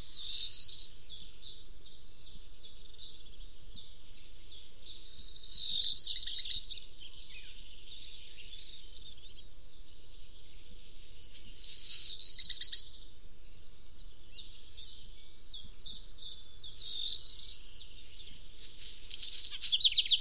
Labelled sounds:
Black Redstart (Phoenicurus ochruros)
- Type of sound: song